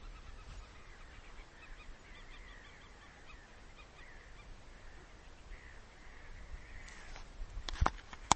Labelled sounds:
Black-tailed Godwit (Limosa limosa)
- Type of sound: alarm call, flight call
- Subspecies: limosa
- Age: adult
- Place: Gmina Spytkowice (near Spytkowice), Powiat wadowicki, Małopolskie, Poland
- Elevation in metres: 220
- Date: 2021-04-18 12:00
- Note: 4 godwits were feeding in the mud